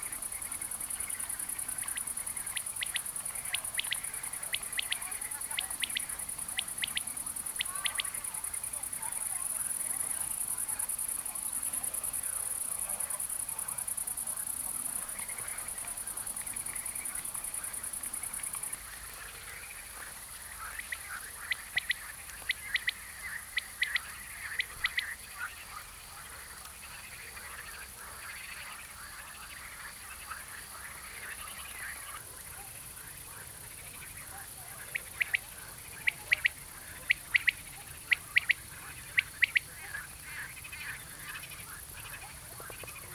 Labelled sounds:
Common Quail (Coturnix coturnix)
- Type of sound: song
- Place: Arrondissement de Valence (near Montélier), Drôme, Auvergne-Rhône-Alpes, France
- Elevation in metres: 180
- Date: 2023-06-24 21:30